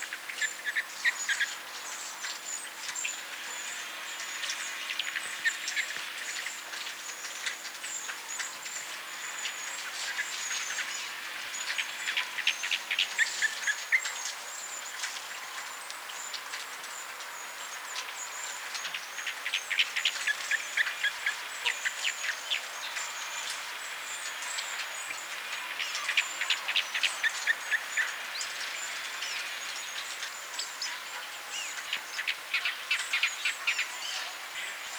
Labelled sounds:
Chilean Mockingbird (Mimus thenca)
- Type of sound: call, subsong
- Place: El Manzano, Rio Maipo, San José de Maipo, Santiago, Chile
- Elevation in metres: 890
- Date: 2022-07-15 11:57